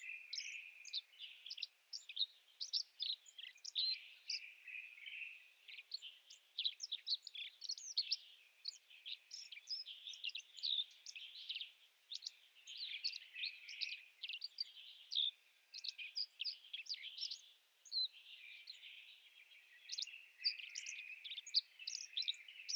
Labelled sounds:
Black-faced Bunting (Emberiza spodocephala)
- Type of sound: subsong